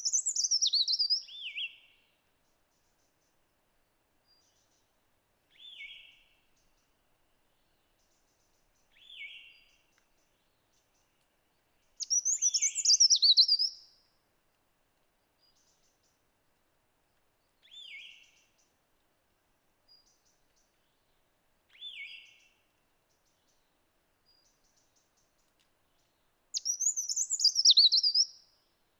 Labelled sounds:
Scaly-breasted Cupwing (Pnoepyga albiventer)
- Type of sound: song